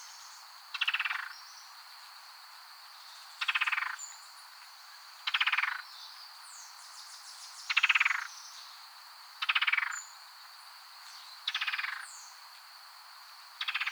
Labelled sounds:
Slaty Spinetail (Synallaxis brachyura)
- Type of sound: song
- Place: Pichincha: ridge between Río Mindo and Río Nambillo, 3 km SE Mindo, Ecuador
- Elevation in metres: 1600
- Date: 2023-01-20 09:30